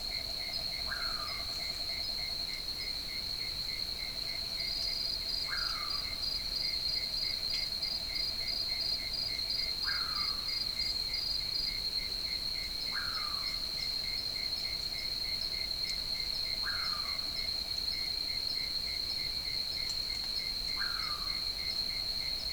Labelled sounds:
Ocellated Poorwill (Nyctiphrynus ocellatus)
- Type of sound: song